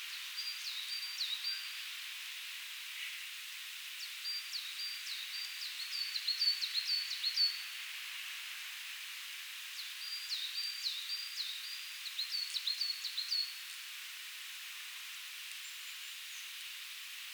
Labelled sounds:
Coal Tit (Periparus ater)
- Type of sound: song